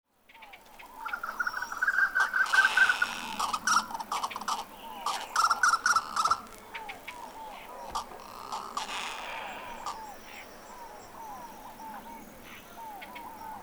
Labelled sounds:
Greater Ani (Crotophaga major)
- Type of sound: canto
- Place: Hotel Pedra dos Ventos, Brazil
- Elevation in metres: 215
- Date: 2019-03-24 14:45